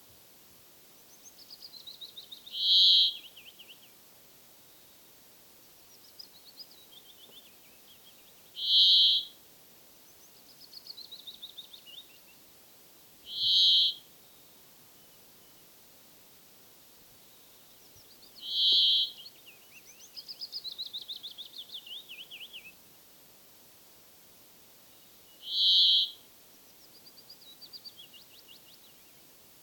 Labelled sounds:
Brambling (Fringilla montifringilla)
- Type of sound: song